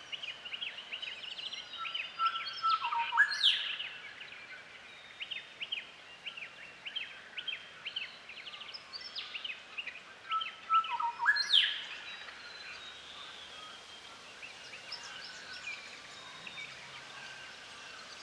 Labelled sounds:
Grey Shrikethrush (Colluricincla harmonica)
- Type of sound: song